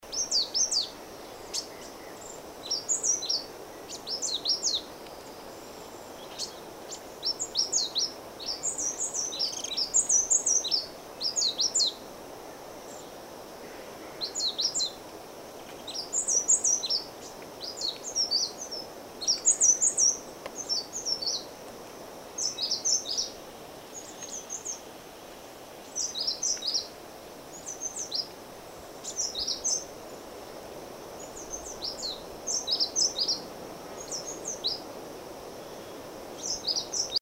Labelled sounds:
Green-crowned Warbler (Phylloscopus burkii)
- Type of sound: song
- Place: Gonphu, Manas National Park, Zhemgang, Bhutan
- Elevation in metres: 850
- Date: 2012-11-13 13:00